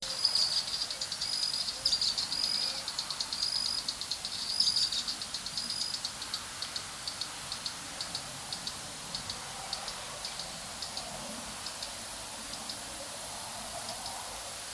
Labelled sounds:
Green Kingfisher (Chloroceryle americana)
- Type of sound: call, song
- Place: Doutor Pedrinho, Santa Catarina, Brazil
- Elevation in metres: 550
- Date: 2014-04-29 10:03